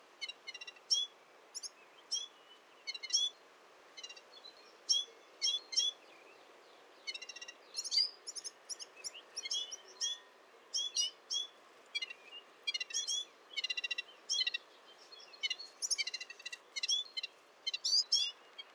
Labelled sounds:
Citril Finch (Carduelis citrinella)
- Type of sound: flight call
- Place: Le Reposoir, Haute-Savoie, Auvergne-Rhône-Alpes, France
- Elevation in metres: 1800
- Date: 2020-06-06 17:00